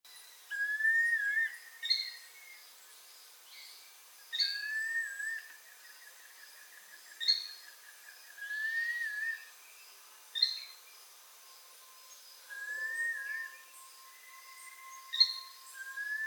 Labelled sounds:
Rufous-tailed Flatbill (Ramphotrigon ruficauda)
- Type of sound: dawn song
- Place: Chalalán Lodge, Parque Nacional Madidi, La Paz, Bolivia
- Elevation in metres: 360
- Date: 2023-10-30 05:47